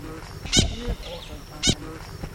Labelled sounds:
White-eyed Parakeet (Psittacara leucophthalmus)
- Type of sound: flight call
- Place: Rio Grande forest reserve, Bolívar, Venezuela
- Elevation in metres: 160
- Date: 2015-02-07 09:00